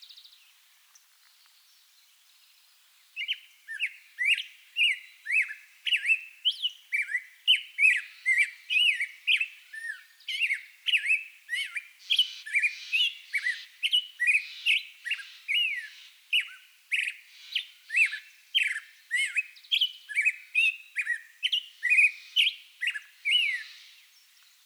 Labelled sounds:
Black-headed Grosbeak (Pheucticus melanocephalus)
- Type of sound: dawn song